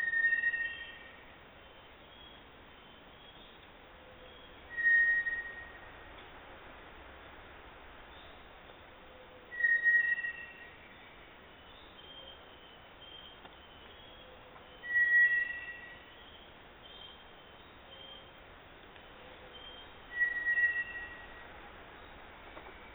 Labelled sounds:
Cinereous Tinamou (Crypturellus cinereus)
- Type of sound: song